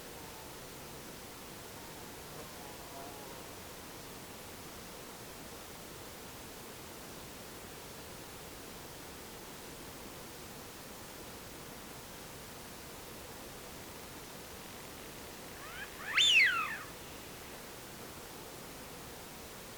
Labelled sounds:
Eurasian Wigeon (Mareca penelope)